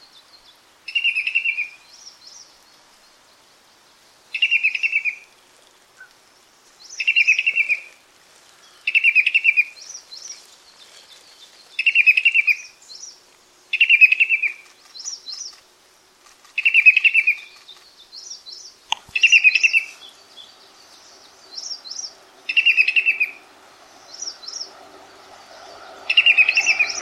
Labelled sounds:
Collared Grosbeak (Mycerobas affinis)
- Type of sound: song